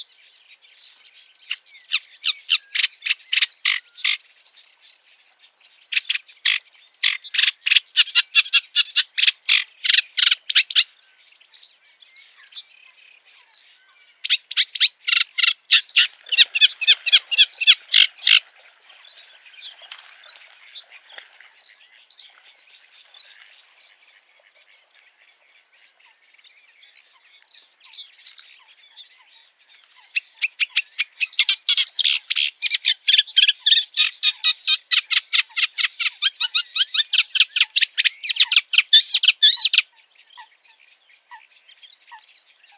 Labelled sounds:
Eurasian Reed Warbler (Acrocephalus scirpaceus)
- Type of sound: song
- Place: Bernissart, Hainaut, Wallonie, Belgium
- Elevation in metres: 20
- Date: 2019-05-07 09:30